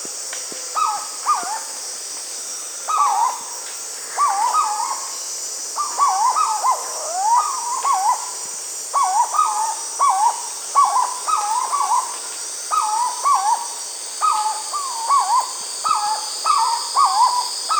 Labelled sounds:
Purple-throated Fruitcrow (Querula purpurata)
- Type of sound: song
- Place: Sani Lodge, Sucumbíos, Ecuador
- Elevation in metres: 240
- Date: 2019-06-06 13:30